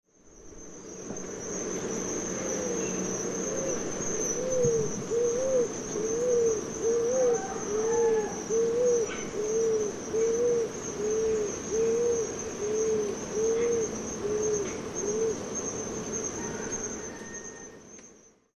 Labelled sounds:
Lilac-crowned Fruit Dove (Ptilinopus rarotongensis)
- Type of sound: call, song
- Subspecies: rarotongensis
- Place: Avatiu Valley, Avarua, Rarotonga, Cook Islands, New Zealand
- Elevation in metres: 150
- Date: 2012-08-01 16:10
- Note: Bird singing in dense hibiscus scrub and secondary forest on a hillside. Recording equipment: Telinga Pro 7 Stereo Dat Mic, Sound devices 702